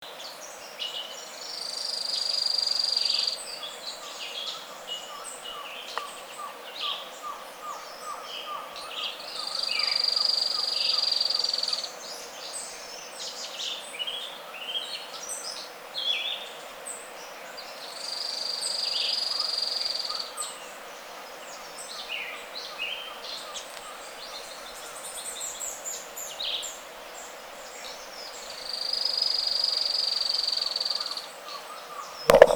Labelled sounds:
Streak-capped Antwren (Terenura maculata)
- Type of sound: song
- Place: São Miguel Arcanjo, São Paulo, Brazil
- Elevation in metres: 800
- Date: 2014-10-21 07:30
- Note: FCF01358 - Fonoteca Casa da Floresta